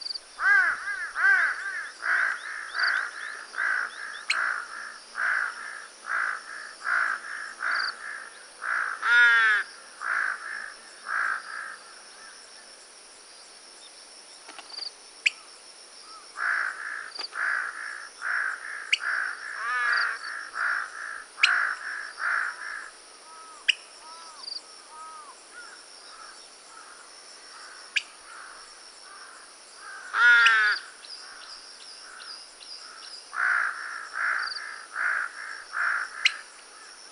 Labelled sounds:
Okinawa Woodpecker (Dendrocopos noguchii)
- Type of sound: call